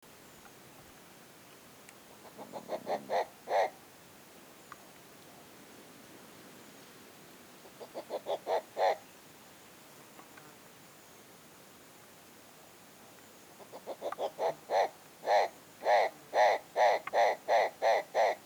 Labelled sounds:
Hartlaub's Turaco (Tauraco hartlaubi)
- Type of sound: call
- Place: Lembus Forest, Elgeyo-Marakwet County, Kenya
- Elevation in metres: 2800
- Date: 2020-03-10 17:50